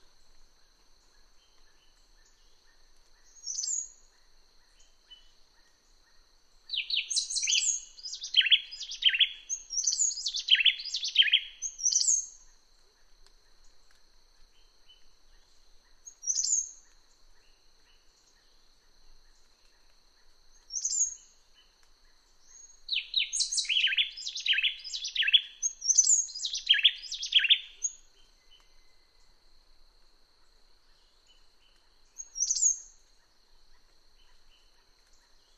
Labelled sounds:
Cabanis's Wren (Cantorchilus modestus)
- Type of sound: song